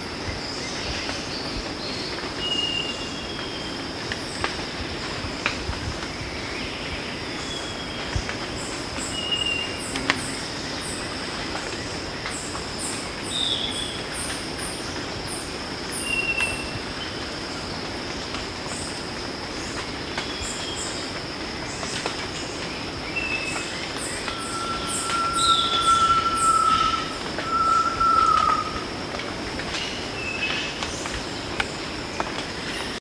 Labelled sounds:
Great Tinamou (Tinamus major)
- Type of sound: song